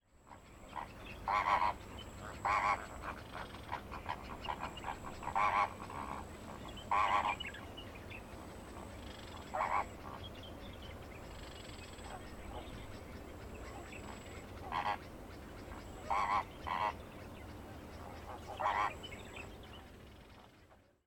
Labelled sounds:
Greater Flamingo (Phoenicopterus roseus)
- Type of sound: call
- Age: adult
- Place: Al Wathba Wetland Reserve, United Arab Emirates
- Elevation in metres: 20
- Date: 2021-12-11 17:00
- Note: Large flock at freshwater inflow to saline lake; individuals calling quietly whilst stood amongst flock. Same flock as featured in XC695047